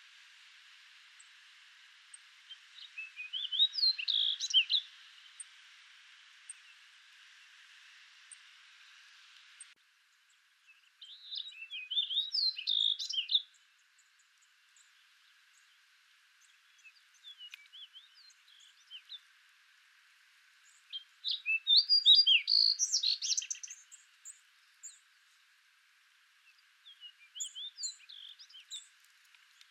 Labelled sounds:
Slate-colored Fox Sparrow (Passerella schistacea)